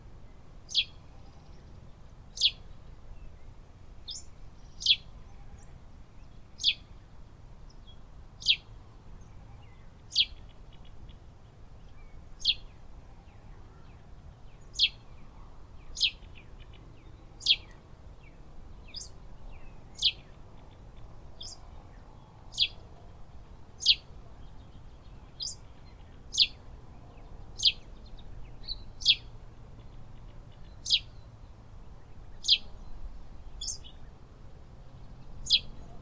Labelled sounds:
Kenya Sparrow (Passer rufocinctus)
- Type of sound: song
- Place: Aberdares Country Club, Nyeri County, Kenya
- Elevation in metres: 2000
- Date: 2017-10-21 17:30